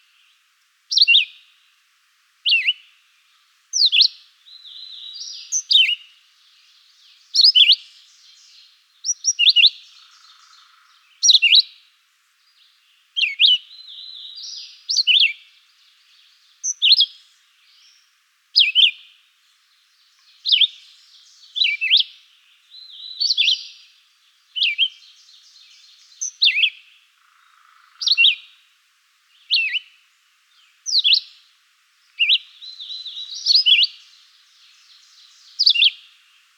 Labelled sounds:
Red-eyed Vireo (Vireo olivaceus)
- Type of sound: song